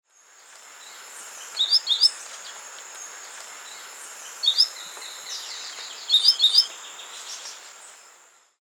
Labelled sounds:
Orange-bellied Euphonia (Euphonia xanthogaster)
- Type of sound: song
- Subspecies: chocoensis
- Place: Esmeraldas: Playa de Oro, village and vicinity, Río Santiago, Ecuador
- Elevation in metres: 60